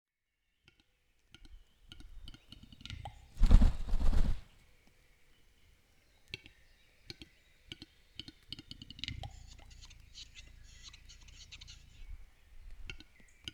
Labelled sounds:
Western Capercaillie (Tetrao urogallus)
- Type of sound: song
- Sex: male
- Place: Yremossen, Hjo, Västergötland, Sweden
- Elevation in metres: 220
- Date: 2020-05-02 04:27
- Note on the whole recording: Telinga SSM